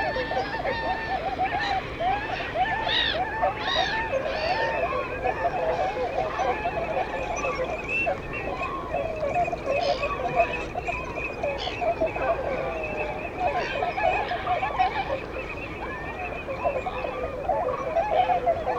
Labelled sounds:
Tundra Swan (Cygnus columbianus)